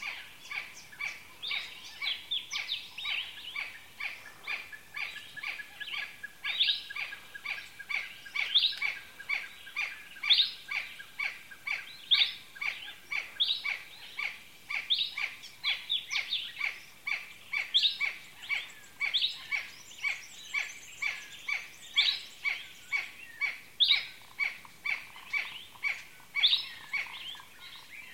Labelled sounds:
Giant Kingfisher (Megaceryle maxima)
- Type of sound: call